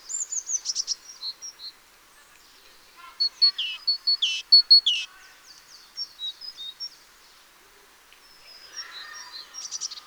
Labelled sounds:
Great Tit (Parus major)
- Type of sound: song